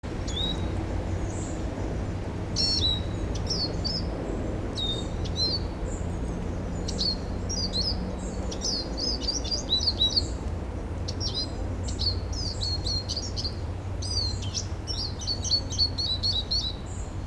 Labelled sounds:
Eurasian Siskin (Spinus spinus)
- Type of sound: call, song
- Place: Cheboksary, gorod Cheboksary, Республика Чувашская - Чувашия, Russian Federation
- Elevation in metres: 190
- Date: 2018-06-22 08:30